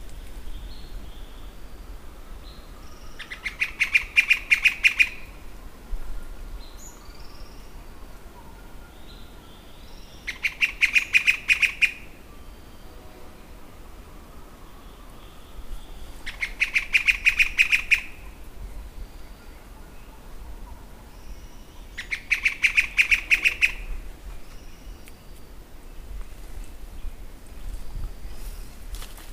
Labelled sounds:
White-collared Foliage-gleaner (Anabazenops fuscus)
- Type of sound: call